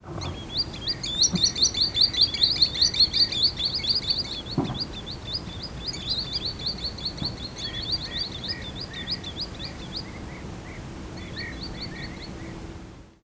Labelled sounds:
Green Sandpiper (Tringa ochropus)
- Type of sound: call, flight call
- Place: Sapal da Aldeia Nova, Vila Real de Santo António, Faro, Portugal
- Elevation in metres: 0
- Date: 2022-08-13 08:51